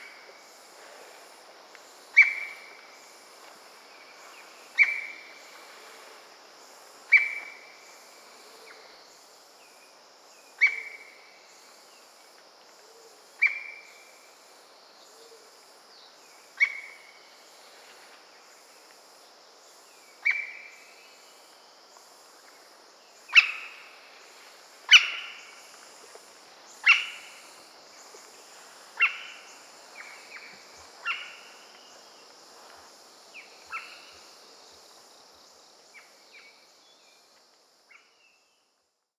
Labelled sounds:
Greater Yellownape (Chrysophlegma flavinucha)
- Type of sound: call